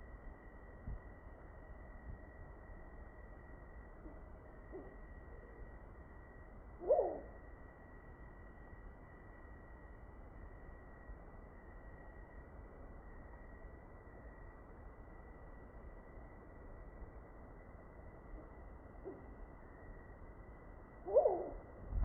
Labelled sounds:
Mottled Owl (Strix virgata)
- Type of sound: song